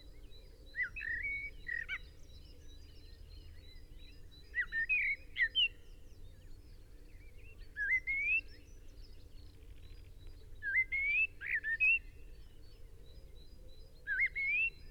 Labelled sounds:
Common Blackbird (Turdus merula)
- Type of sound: song